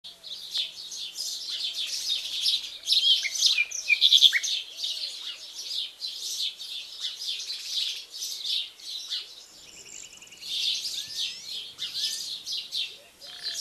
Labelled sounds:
House Sparrow (Passer domesticus)
- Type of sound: alarm call, begging call, call, flight call
- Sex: female, male
- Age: juvenile
- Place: cerca del pantano de la minilla, sevilla, andalucía, Spain
- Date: 2016-06-02
- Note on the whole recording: Parte 3 de 31. Una jornada en una colonia de cría de gorrión común ubicada en el puente que cruza un pequeño arroyo en el campo cerca de una explotación de ganado vacuno. Junto a los gorriones se oyen en segundo plano las especies forestales que comparten este hábitat y también el macho residente de ruiseñor común que vive en la orilla del este arroyo. De vez en cuándo algún depredador hace que todas las aves de la zona prorrumpan en llamadas de alarma. Algún mugido esporádico denota la cercanía de las vacas de esta explotación